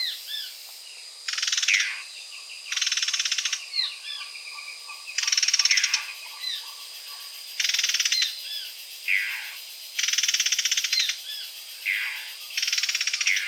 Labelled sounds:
White-breasted Wood Wren (Henicorhina leucosticta)
- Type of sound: call
- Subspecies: hauxwelli
- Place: San Jose de Payamino (near San José de Payamino), Cantón de Loreto, Orellana, Ecuador
- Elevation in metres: 340
- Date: 2023-08-31 09:30